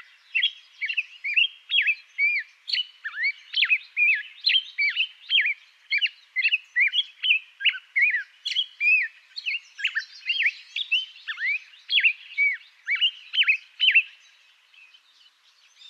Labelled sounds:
Black-headed Grosbeak (Pheucticus melanocephalus)